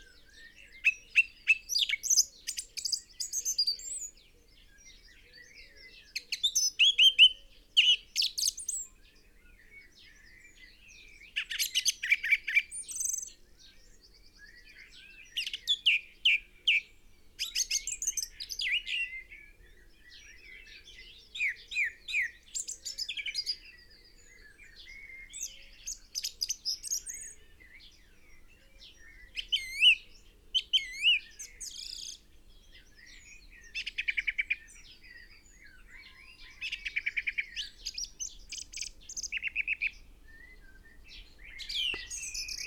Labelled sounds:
Song Thrush (Turdus philomelos)
- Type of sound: song